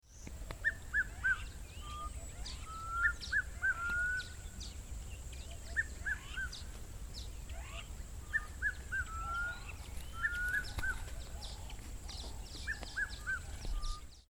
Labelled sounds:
Red-chested Cuckoo (Cuculus solitarius)
- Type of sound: song
- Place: Zaagkuildrift, NW Province, South Africa
- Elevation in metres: 1200
- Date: 2007-10-20 11:00